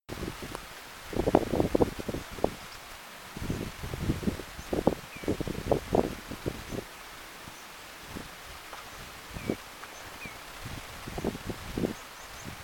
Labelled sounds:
Eurasian Dotterel (Charadrius morinellus)
- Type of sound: flight call
- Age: juvenile
- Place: Isle of Wight (near West High Down), Isle of Wight, England, United Kingdom
- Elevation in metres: 80
- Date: 2016-09-21 09:30
- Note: Bird seen. Headphones necessary. 00:05. 00:10. It eventually landed and was seen with good views. (Jon & Graham Sparshott)